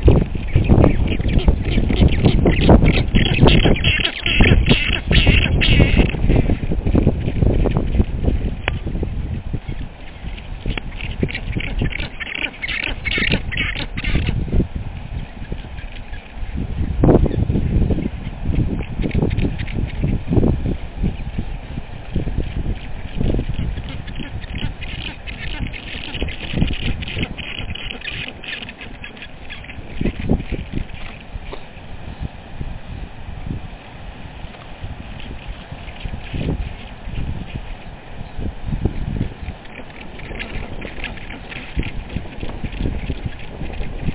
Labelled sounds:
Southern Rockhopper Penguin (Eudyptes chrysocome)